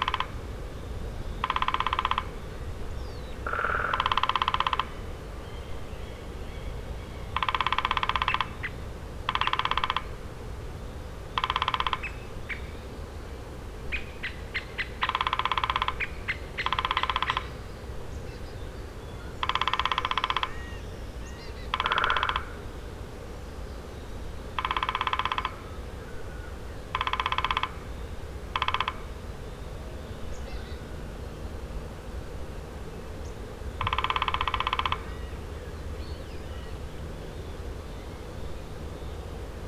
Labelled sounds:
Lesser Spotted Woodpecker (Dryobates minor)
- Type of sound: drumming